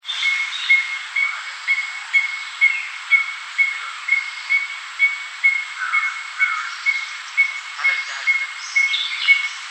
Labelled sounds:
Greater Racket-tailed Drongo (Dicrurus paradiseus)
- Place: Tungareshwar Wildlife Sanctuary, Thane, Maharashtra, India
- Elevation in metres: 150
- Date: 2021-08-01 08:30